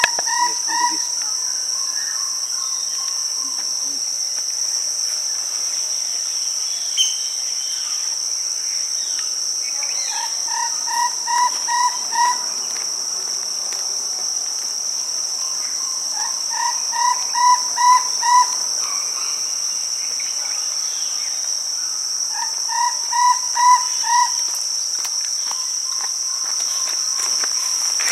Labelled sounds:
Chestnut-backed Owlet (Glaucidium castanotum)
- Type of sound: song
- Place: Kitulgala, Kegalle, Sabaragamuwa Province, Sri Lanka
- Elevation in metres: 90
- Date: 2016-03-22 06:50